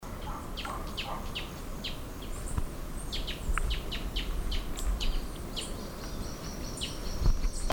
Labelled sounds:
Brazilian Tanager (Ramphocelus bresilia)
- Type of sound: call
- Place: Praia do Felix, Ubatuba, Sao Paulo, Brazil
- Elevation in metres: 2
- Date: 2004-02-15 11:33